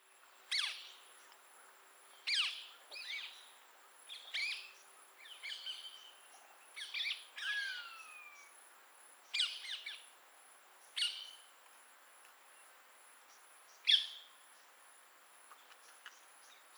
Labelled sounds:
Rose-ringed Parakeet (Psittacula krameri)
- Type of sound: call
- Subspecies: krameri
- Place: Le Firdou, Kolda, Casamance, Senegal
- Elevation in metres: 10
- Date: 2019-05-14 18:30
- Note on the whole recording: Several birds calling at (pre-) roost